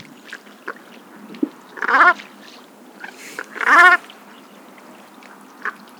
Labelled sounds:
Brant Goose (Branta bernicla)
- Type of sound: call
- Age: adult
- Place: Semiahmoo spit, Whatcom County, Washington, United States
- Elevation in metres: 0
- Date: 2021-01-20 14:35
- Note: Bird in saltwater bay formed by a spit. It was feeding with a larger flock